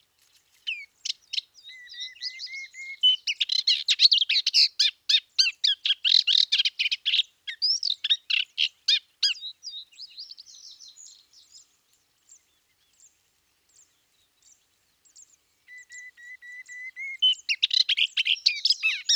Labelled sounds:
Moustached Warbler (Acrocephalus melanopogon)
- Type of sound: song
- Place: Arrondissement d'Arles (near Arles), Bouches-du-Rhone, Provence-Alpes-Côte d'Azur, France
- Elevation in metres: 0
- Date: 2023-04-10 08:30